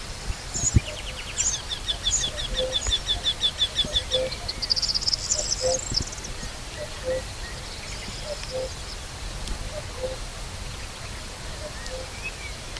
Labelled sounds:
Eurasian Wryneck (Jynx torquilla)
- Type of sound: song